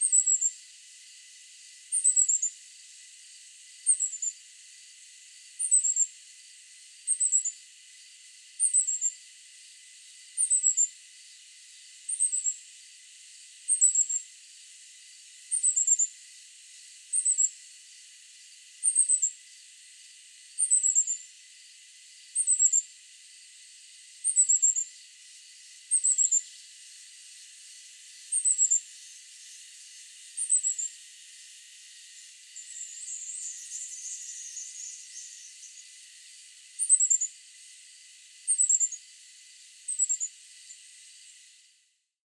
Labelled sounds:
Red-backed Fairywren (Malurus melanocephalus)
- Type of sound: call